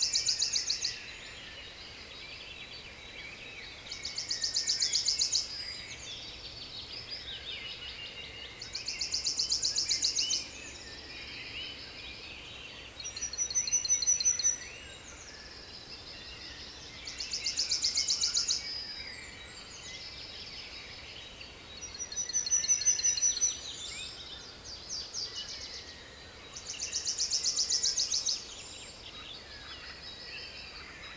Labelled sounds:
Tree Pipit (Anthus trivialis)